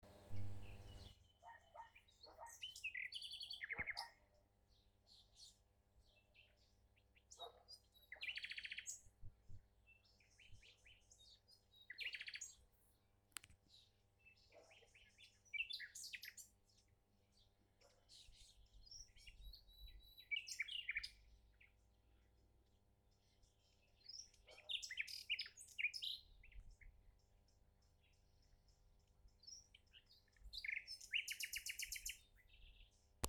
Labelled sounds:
Common Nightingale (Luscinia megarhynchos)
- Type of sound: song
- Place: Donske, Ukraine
- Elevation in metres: 280
- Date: 2019-05-30 07:30